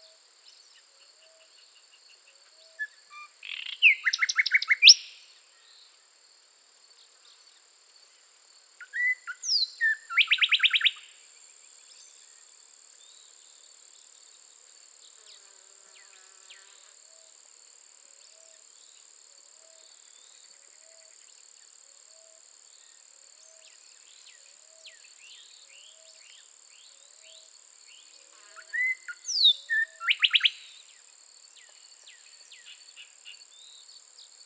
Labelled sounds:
Sinaloa Wren (Thryophilus sinaloa)
- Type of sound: song